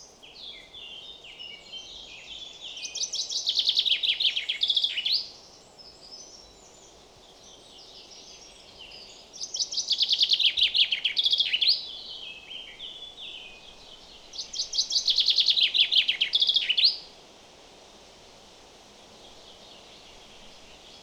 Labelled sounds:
Common Chaffinch (Fringilla coelebs)
- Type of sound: song